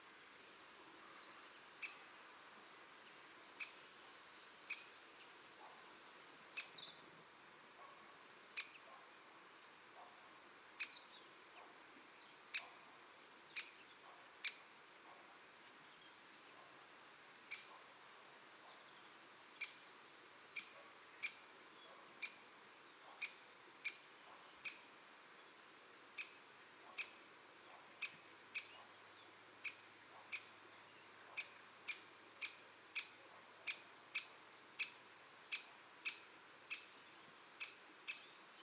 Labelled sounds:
Great Spotted Woodpecker (Dendrocopos major)
- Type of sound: call
- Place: Théville, Manche, Normandie, France
- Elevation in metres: 70
- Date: 2020-11-08 16:30